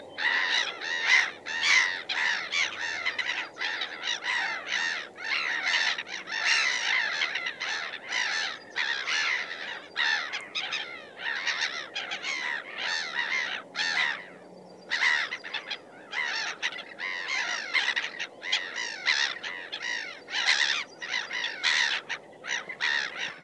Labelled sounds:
Black-headed Gull (Chroicocephalus ridibundus)
- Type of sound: flight call
- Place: Yttertavle, Umeå, Västerbottens län, Sweden
- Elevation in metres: 10
- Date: 2017-05-04 08:00